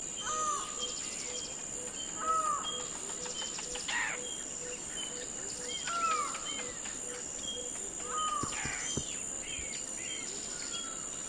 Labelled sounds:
Congo Serpent Eagle (Circaetus spectabilis)
- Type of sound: call
- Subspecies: spectabilis
- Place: Parc National du Banco, Ivory Coast
- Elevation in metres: 30
- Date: 2015-12-13 09:00
- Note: One bird hidden in distant trees near a clearing, calling for long minutes, with another one calling back in the distance. A Blue Malcoha flight call also